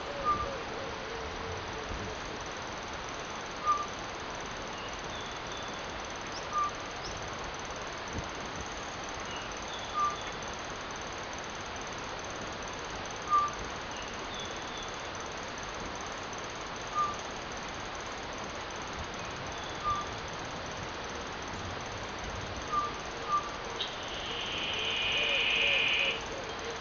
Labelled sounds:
Black-fronted Bushshrike (Chlorophoneus nigrifrons)
- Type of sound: call
- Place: Nyumbanitu, Udzungwa Mts, Iringa Region, Tanzania
- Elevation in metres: 1660
- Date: 2003-01-08
- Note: Was a green plumage form calling. Listen for the even spaced out flute like calls (can easy be imitated by humans and casus some good views of the bird. Low pass filter used